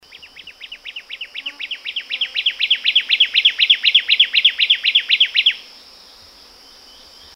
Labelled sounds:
Bangwa Forest Warbler (Bradypterus bangwaensis)
- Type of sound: song
- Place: Mount Oku, Bamenda Highlands, Cameroon
- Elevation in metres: 2250
- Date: 2012-04-05
- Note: Singing from dense undergrowth, continued to move around us while we were on the trail